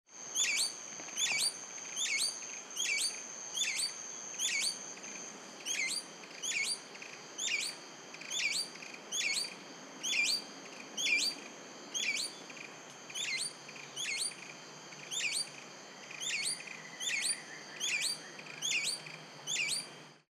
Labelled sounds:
Green-backed Becard (Pachyramphus viridis)
- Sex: female
- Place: Parauapebas, Parauapebas, Pará, Brazil
- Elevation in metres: 700
- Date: 2015-07-14 16:30